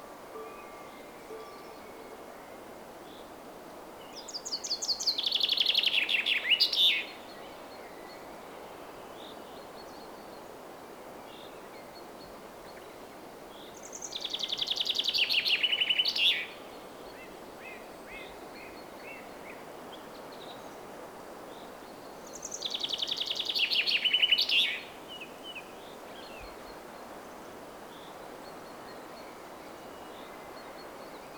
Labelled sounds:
Common Chaffinch (Fringilla coelebs)
- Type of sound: song